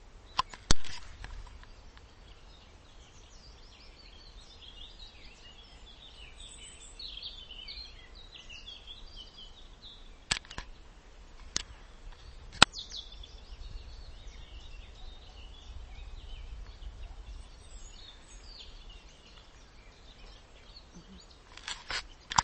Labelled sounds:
European Robin (Erithacus rubecula)
- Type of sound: song
- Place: Gmina Kęty (near Kęty), Powiat oświęcimski, Małopolskie, Poland
- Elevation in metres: 280
- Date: 2019-04-20 13:30
- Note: singing in dense, wet forest